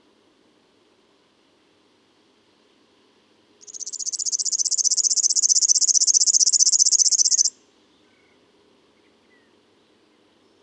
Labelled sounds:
River Warbler (Locustella fluviatilis)
- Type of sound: song